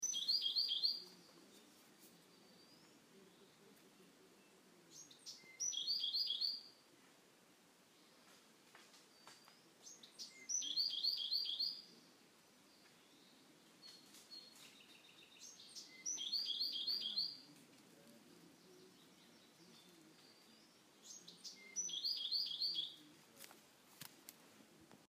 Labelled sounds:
Bewick's Wren (Thryomanes bewickii)
- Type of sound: song
- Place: Yerington, Lyon County, Nevada, United States
- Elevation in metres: 1400
- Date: 2015-07-13 10:00
- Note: The bird was singing from dense shrubby willow about 20ft away